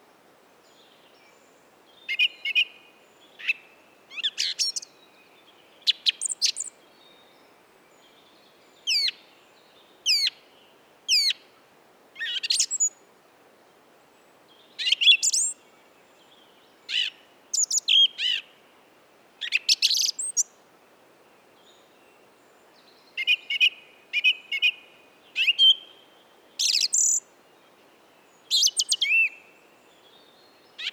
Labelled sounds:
Song Thrush (Turdus philomelos)
- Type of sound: song